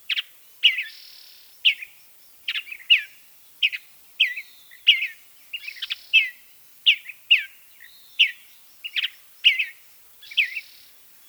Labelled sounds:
Western Bluebird (Sialia mexicana)
- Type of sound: dawn song